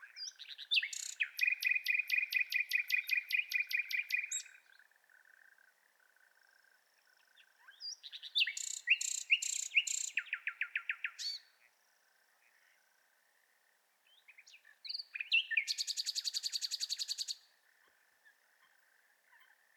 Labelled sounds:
Common Nightingale (Luscinia megarhynchos)
- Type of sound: song